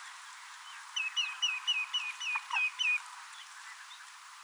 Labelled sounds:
Common Greenshank (Tringa nebularia)
- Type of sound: call, flight call
- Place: Pont Cavalier (near Saint-Pierre-du-Jonquet), Calvados, Normandy, France
- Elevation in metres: 0
- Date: 2024-04-07 21:19